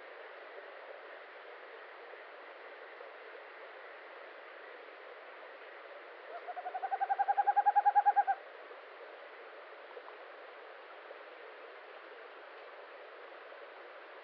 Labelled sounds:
'Santa Marta' Screech-Owl (Megascops sp)
- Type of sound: song